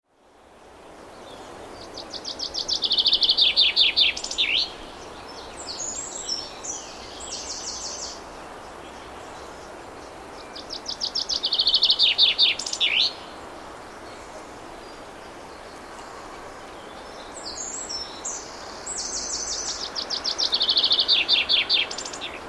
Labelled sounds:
Common Chaffinch (Fringilla coelebs)
- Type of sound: song
- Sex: male
- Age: adult
- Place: Brañas de Laíño, Dodro, A Coruña, Galicia, Spain
- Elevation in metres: 0
- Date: 2021-03-16 09:30
- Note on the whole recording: HPF 800